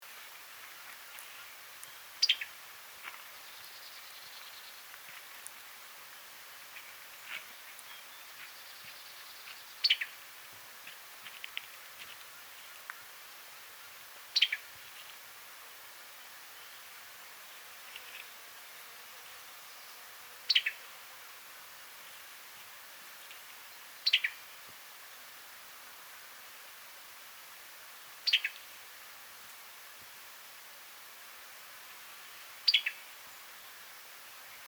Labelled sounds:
Summer Tanager (Piranga rubra)
- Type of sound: call
- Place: Parker, La Paz County, Arizona, United States
- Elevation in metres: 150
- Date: 2020-04-10 14:00